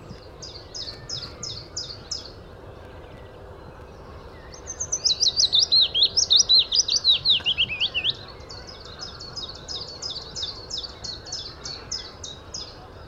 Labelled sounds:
Willow Warbler (Phylloscopus trochilus)
- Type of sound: song